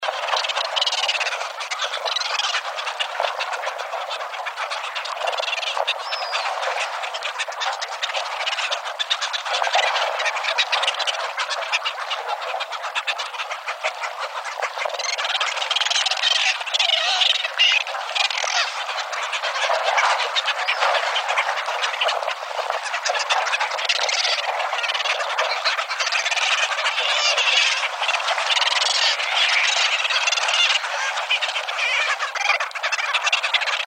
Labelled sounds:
Cape Petrel (Daption capense)
- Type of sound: call
- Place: South Bay, approx 7 km S, near Kaikoura, South Island, New Zealand
- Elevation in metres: 0
- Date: 2010-03-12 07:00